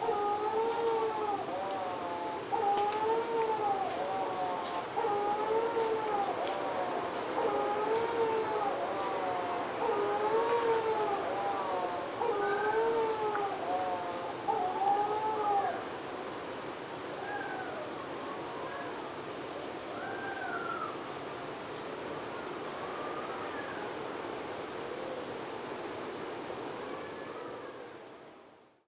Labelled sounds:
Wedge-tailed Shearwater (Ardenna pacifica)
- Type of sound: song